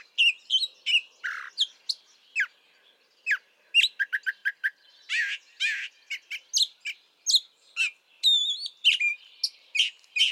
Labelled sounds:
Ocellated Thrasher (Toxostoma ocellatum)
- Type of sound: song